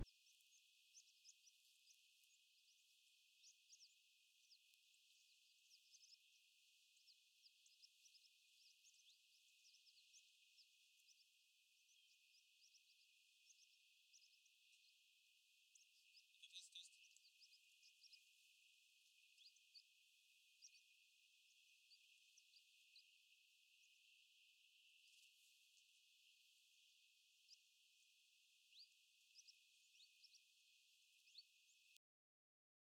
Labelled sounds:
Little Bunting (Emberiza pusilla)
- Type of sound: flight call
- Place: Nabben, Skanör-Falsterbo, Vellinge Municipality, Skåne County, Sweden
- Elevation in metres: 0
- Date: 2023-10-02 07:07